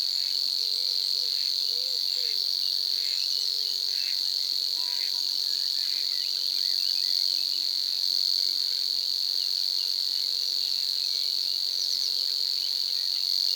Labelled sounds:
Savi's Warbler (Locustella luscinioides)